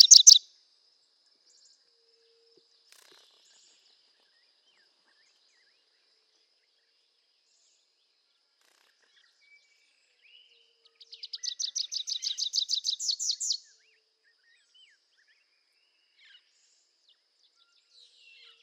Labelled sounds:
Rufous-capped Warbler (Basileuterus rufifrons)
- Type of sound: song